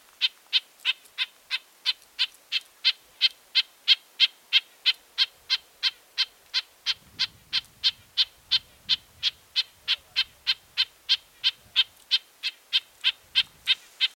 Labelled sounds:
Red-breasted Nuthatch (Sitta canadensis)
- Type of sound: call
- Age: adult
- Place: Lyons, Boulder County, Colorado, United States
- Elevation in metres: 1800
- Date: 2020-01-18 10:53
- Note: A Red-breasted Nuthatch, the most common species in the area, jabbering away